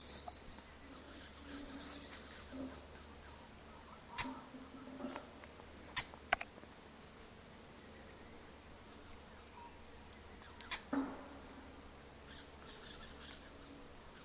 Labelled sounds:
Rufous-necked Foliage-gleaner (Syndactyla ruficollis)
- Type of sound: call?
- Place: Reserva Jorupe (general reference point-Lodge & Reserve), Ecuador
- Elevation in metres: 500
- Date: 2009-12-04
- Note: some faraway also its just some weak notes (tchek)